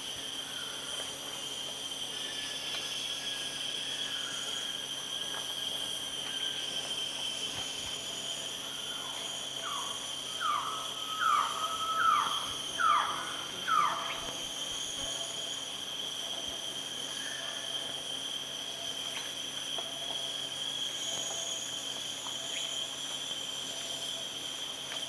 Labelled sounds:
Red-naped Trogon (Harpactes kasumba)
- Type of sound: song